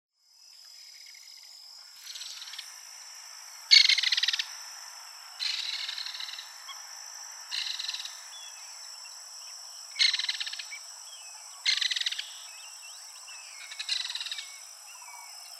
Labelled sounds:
Belted Kingfisher (Megaceryle alcyon)
- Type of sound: flight call
- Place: Viera Wetlands, Florida, United States
- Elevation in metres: 10
- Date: 2013-09-21 08:21